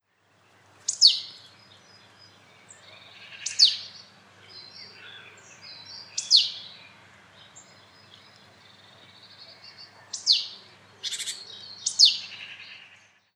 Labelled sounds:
Marsh Tit (Poecile palustris)
- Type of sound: call
- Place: Östhammar, Östhammar Municipality, Uppsala län, Sweden
- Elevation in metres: 10
- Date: 2022-05-22 06:00